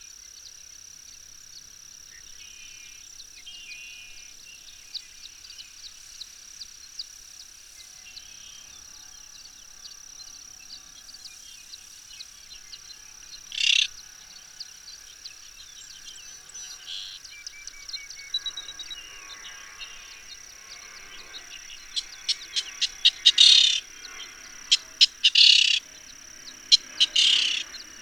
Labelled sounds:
Aztec Rail (Rallus tenuirostris)
- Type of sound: song